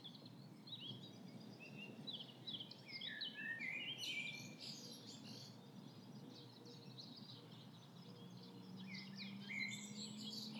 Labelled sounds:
Common Blackbird (Turdus merula)
- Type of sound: song